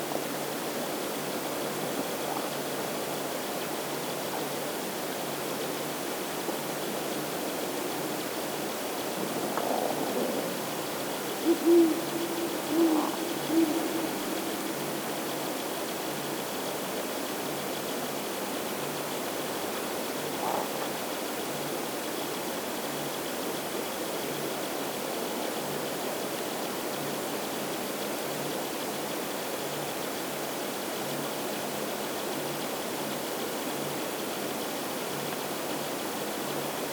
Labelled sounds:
Great Horned Owl (Bubo virginianus)
- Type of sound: song